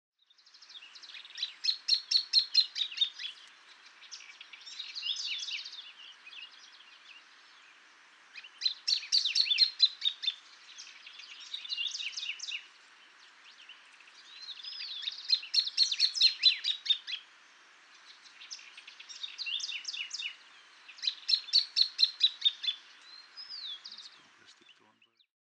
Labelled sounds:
Spot-breasted Thornbird (Phacellodomus maculipectus)
- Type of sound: song
- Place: Potreros de Yala, Jujuy, Argentina
- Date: 2013-10-19 06:00